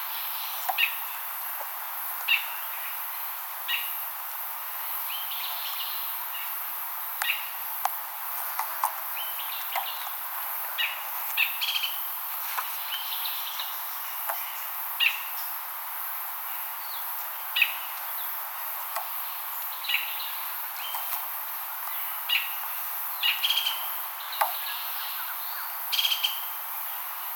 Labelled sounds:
Yellow-streaked Greenbul (Phyllastrephus flavostriatus)
- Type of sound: call
- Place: Vikongwa camp and general area, Ndundulu, Udzungwa Mts, Tanzania
- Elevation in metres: 1380
- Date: 2018-11-01 10:04
- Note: Volume increase and high pass filter applied using Audacity